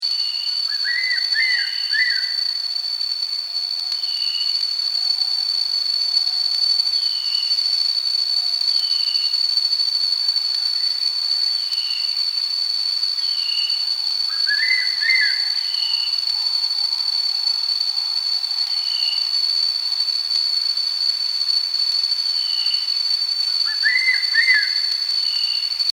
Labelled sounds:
Crested Serpent Eagle (Spilornis cheela)
- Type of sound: cal
- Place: Thailand